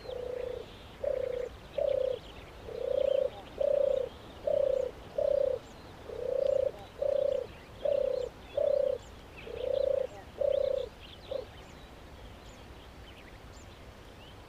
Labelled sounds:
European Turtle Dove (Streptopelia turtur)
- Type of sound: song